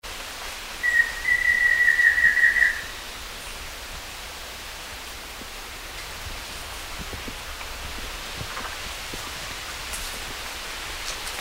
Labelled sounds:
Mayan Antthrush (Formicarius moniliger)
- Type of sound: song
- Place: Biotopo Cerro Cahui, Peten, Guatemala
- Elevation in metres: 320
- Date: 2013-03-11 14:30
- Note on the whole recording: Single bird seen here well, play back used to lure in the bird but it didn't sing till after it had flown up slope and away from us for a while